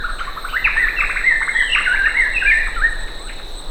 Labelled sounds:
Varied Honeyeater (Gavicalis versicolor)
- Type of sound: song
- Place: Hazsard Island, Engineer Island Group, Milne Bay Province, Papua New Guinea
- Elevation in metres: 5
- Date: 2009-10-17